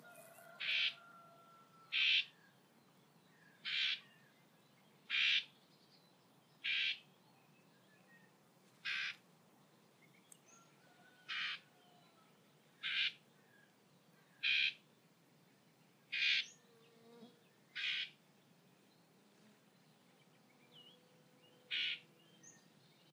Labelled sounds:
Common Whitethroat (Curruca communis)
- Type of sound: alarm call
- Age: adult
- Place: Oder-Spree (near Storkow), Brandenburg, Germany
- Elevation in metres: 40
- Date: 2022-06-08 04:56